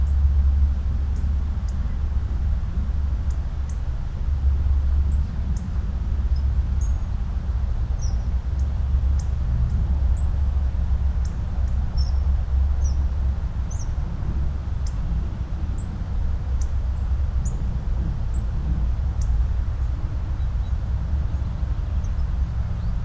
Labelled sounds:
Hawfinch (Coccothraustes coccothraustes)
- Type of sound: call
- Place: El Corbeler, Autonomous Province of Trento, Trentino-South Tyrol, Italy
- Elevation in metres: 240
- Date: 2023-02-20 11:20